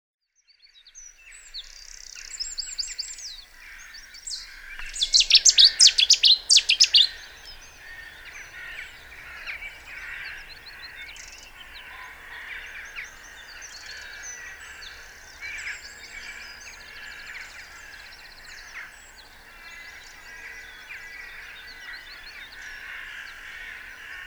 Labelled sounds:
Cetti's Warbler (Cettia cetti)
- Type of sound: song
- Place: Lakenheath, Suffolk, United Kingdom
- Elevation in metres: 10
- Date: 2013-04-03 06:00